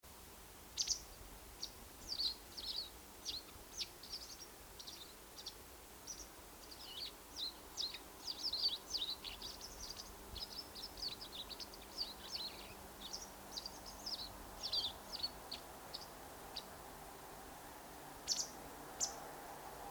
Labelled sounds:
White Wagtail (Motacilla alba)
- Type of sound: song
- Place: Asikkala, Selkäsaari, Finland
- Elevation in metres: 100
- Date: 2011-07-27